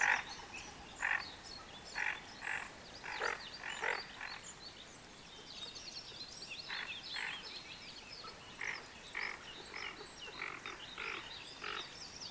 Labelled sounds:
Greater Scaup (Aythya marila)
- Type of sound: flight call